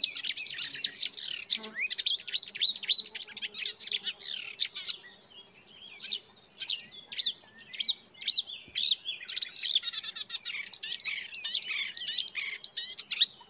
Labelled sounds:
Marsh Warbler (Acrocephalus palustris)